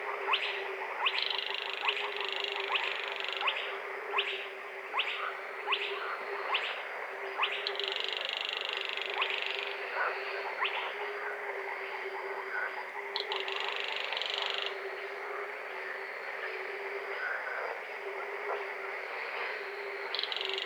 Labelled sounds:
Baillon's Crake (Zapornia pusilla)
- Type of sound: song
- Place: Lubelskie Voivodship, Poland
- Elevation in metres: 150
- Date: 2021-05-28 22:00
- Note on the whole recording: wet meadow